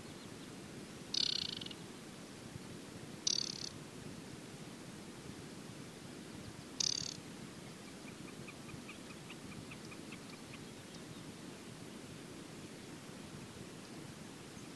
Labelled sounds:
Aquatic Warbler (Acrocephalus paludicola)
- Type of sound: song